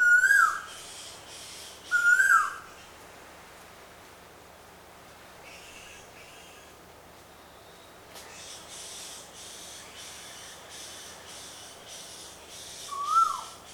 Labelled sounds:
Asian Koel (Eudynamys scolopaceus)
- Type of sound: call